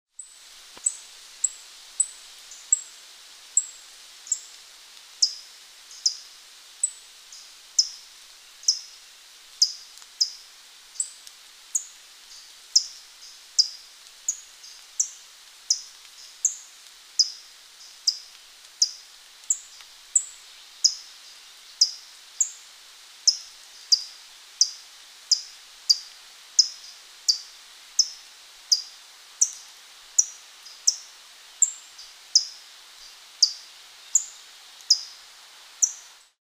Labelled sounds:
Hooded Warbler (Setophaga citrina)
- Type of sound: high chip
- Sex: male
- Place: Albany (near Kempton), Berks County, Pennsylvania, United States
- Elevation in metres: 360
- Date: 2015-06-07 11:20
- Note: female in background